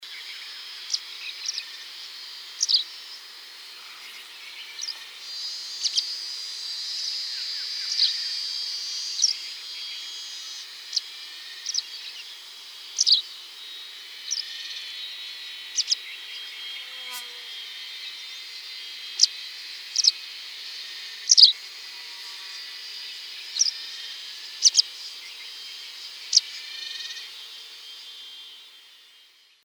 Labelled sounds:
Hellmayr's Pipit (Anthus hellmayri)
- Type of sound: song
- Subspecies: brasilianus
- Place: Road to Pedra do Baú, Campos do Jordão, SP, Brazil
- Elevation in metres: 1400
- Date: 2002-04-03 08:48
- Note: On the ground on grassy hillside at the edge of montane forest. Possibly same bird as in XC326191